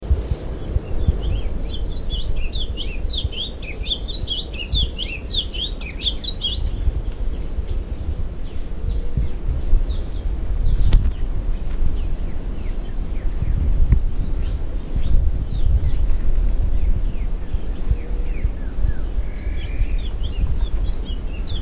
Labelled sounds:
Caqueta Seedeater (Sporophila murallae)
- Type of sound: song
- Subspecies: murallae
- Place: Riverisland opposite of Iquitos, Loreto, Peru
- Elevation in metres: 0
- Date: 2006-10-08 07:00
- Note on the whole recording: This sp. apparently occurs mainly near rivers and on islands